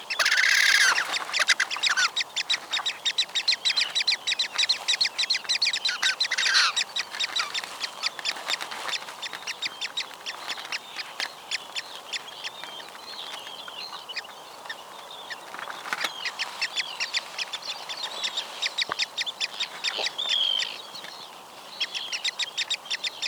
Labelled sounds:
Horned Grebe (Podiceps auritus)
- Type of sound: song
- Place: Northeastern Region, Iceland
- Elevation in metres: 40
- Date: 2018-07-27 06:00